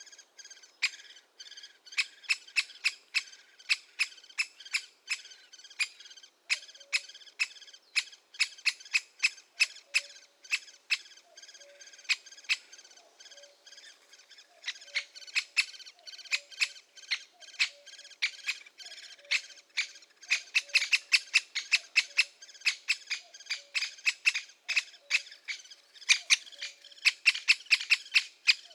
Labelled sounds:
Great Spotted Woodpecker (Dendrocopos major)